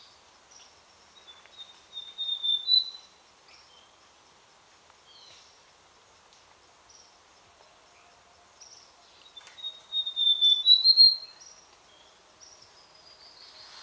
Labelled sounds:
Grey-and-gold Warbler (Myiothlypis fraseri)
- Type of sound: song
- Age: adult
- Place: Colibri Trail, Rio Ayampe Reserve, Manabí Province, Ecuador
- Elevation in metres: 30
- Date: 2021-12-17 09:30
- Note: About 5m away in lowland forest